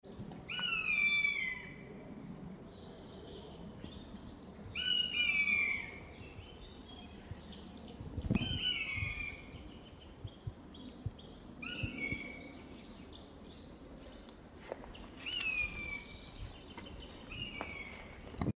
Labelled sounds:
Common Buzzard (Buteo buteo)
- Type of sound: alarm call, call
- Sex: female, male
- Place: Gmina Pszczyna (near Poręba), pszczyński, śląskie, Poland
- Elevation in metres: 260
- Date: 2017-07-18 09:00
- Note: Habitat: Old trees and farmland near the lake